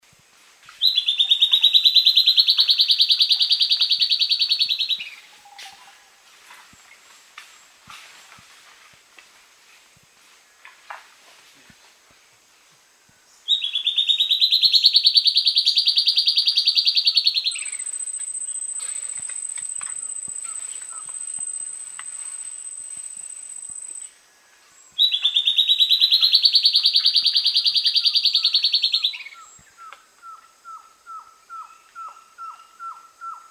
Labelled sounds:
Silvered Antbird (Sclateria naevia)
- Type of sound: song
- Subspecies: argentata
- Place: Mitú Cachiveira, Mitú, Colombia
- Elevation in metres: 190
- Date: 2014-02-22